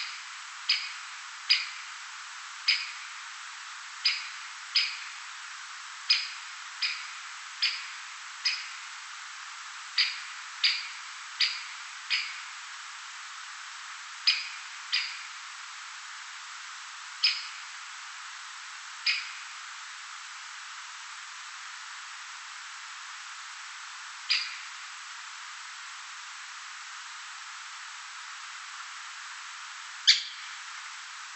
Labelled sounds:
Great Spotted Woodpecker (Dendrocopos major)
- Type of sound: call